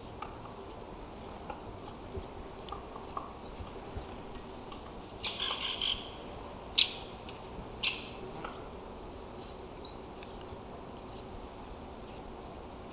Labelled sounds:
Common Chiffchaff (Phylloscopus collybita)
- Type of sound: call